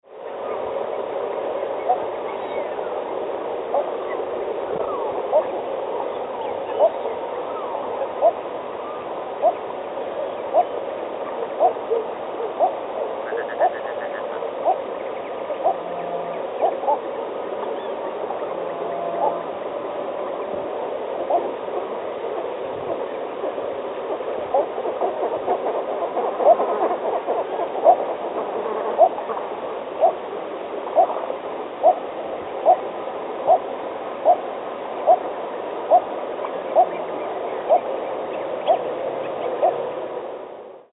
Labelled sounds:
Stripe-backed Bittern (Ixobrychus involucris)
- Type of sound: song
- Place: Puente Barral, Saladillo, Buenos Aires, Argentina
- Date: 2001-10-24